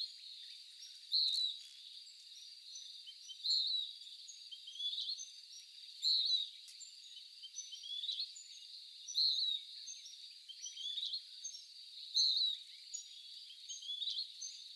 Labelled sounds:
Western Wood Pewee (Contopus sordidulus)
- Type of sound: dawn song